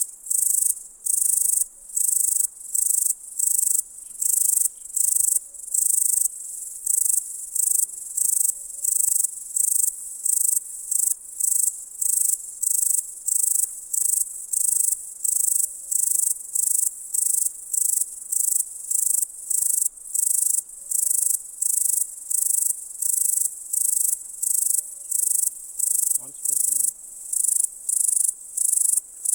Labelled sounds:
Calabrian Green Bush-cricket (Tettigonia silana)
- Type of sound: calling song
- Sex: male
- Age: adult
- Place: (Basilicata) Lago Ampolina, Italy
- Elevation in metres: 1315
- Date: 2010-06-18 18:24